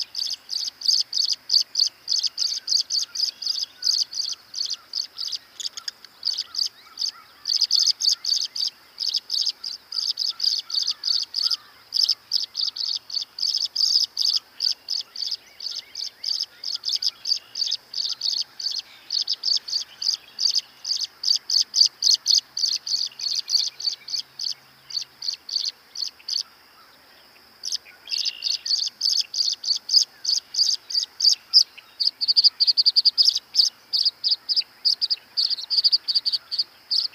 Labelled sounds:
Tree Swallow (Tachycineta bicolor)